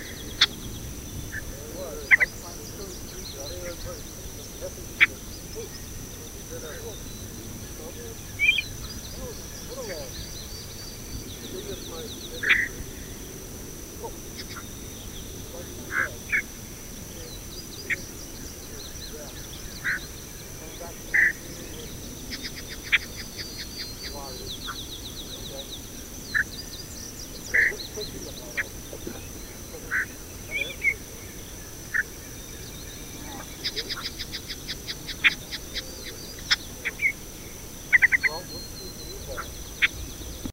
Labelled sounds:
Yellow-breasted Chat (Icteria virens)
- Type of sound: song